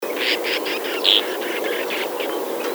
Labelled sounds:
Loggerhead Shrike (Lanius ludovicianus)
- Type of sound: call, subsong
- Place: Deer Creek Hills Preserve, Sacramento County, California, United States
- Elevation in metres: 110
- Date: 2023-06-09 06:51